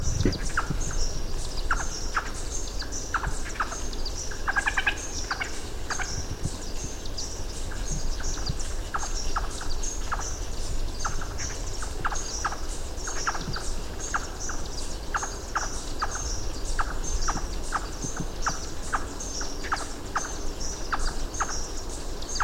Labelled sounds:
Mountain Trogon (Trogon mexicanus)
- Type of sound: call
- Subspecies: clarus
- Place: Volcan Nieve, Jalisco, Mexico
- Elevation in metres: 3000
- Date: 2017-01-08 09:30